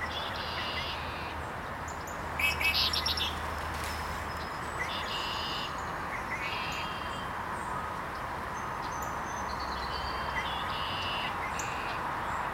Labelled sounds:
Red-winged Blackbird (Agelaius phoeniceus)
- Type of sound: song